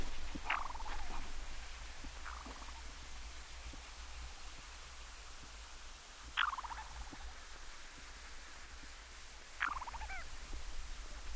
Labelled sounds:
Black-bellied Sandgrouse (Pterocles orientalis)
- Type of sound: call
- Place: India unknown, India
- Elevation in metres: 600
- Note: ID by Hannu Jännes. Location thought to be Corbett NP, but not possible for this species. So location unknown